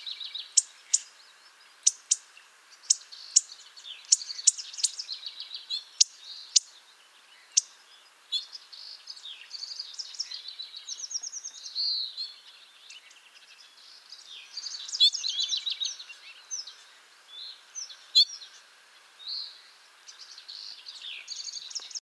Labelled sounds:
Hooded Oriole (Icterus cucullatus)
- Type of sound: call